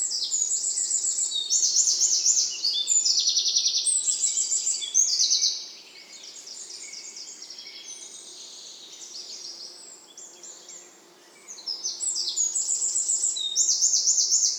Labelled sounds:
Eurasian Wren (Troglodytes troglodytes)
- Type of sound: song